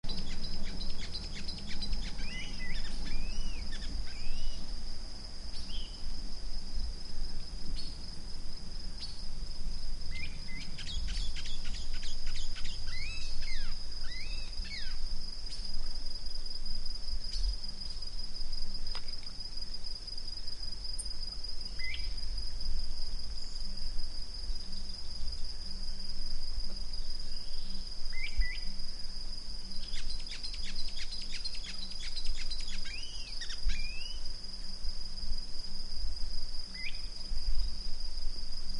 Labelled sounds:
Magpie Tanager (Cissopis leverianus)
- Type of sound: song, alternate song
- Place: Ecuador Wildsumaco, 5km NW Guagua Sumaco, Napo, Ecuador
- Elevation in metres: 1500
- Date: 2007-12-21 17:30